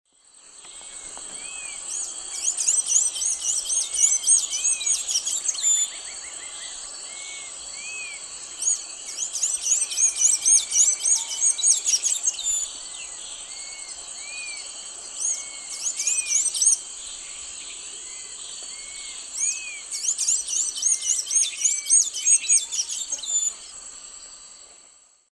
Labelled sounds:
Blue-grey Tanager (Thraupis episcopus)
- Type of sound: song
- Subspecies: coelestis
- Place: Orellana: Laguna Añangu ('Napo Wildlife Center'), s-bank Río Napo, Ecuador
- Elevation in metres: 235